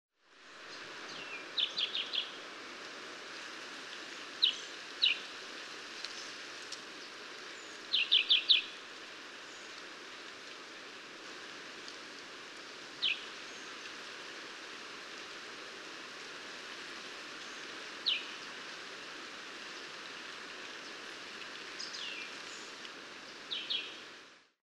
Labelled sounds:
Yellow-throated Bush Sparrow (Gymnoris superciliaris)